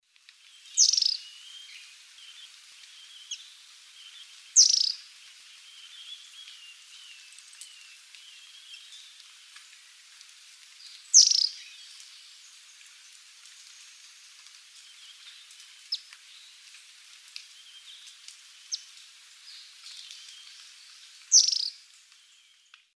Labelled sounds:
Cinnamon Flycatcher (Pyrrhomyias cinnamomeus)
- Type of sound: song
- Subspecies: pyrrhopterus
- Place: Napo: 'Cabañas San Isidro', 1-2 km SW Cosanga, Ecuador
- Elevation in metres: 2050